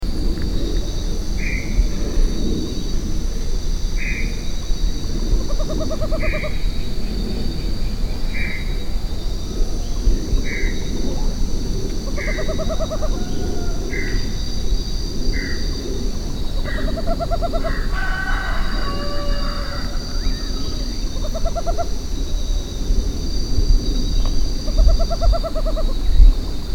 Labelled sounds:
Tropical Screech Owl (Megascops choliba)
- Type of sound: song
- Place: Alta Floresta, MT, Brazil
- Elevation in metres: 300
- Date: 2006-06-10 05:20